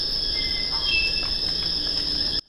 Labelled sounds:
Speckled Nightingale-Thrush (Catharus maculatus)
- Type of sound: call
- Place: Un Poco del Choco, Pichincha, Ecuador
- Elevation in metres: 1700
- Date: 2019-08-21 20:30